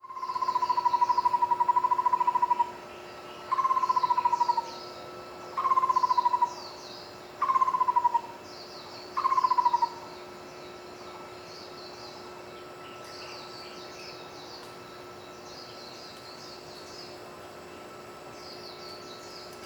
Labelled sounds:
Taiwan Barbet (Psilopogon nuchalis)
- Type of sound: call, song
- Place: Taiwan, Tainan City
- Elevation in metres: 50
- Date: 2021-06-19 08:17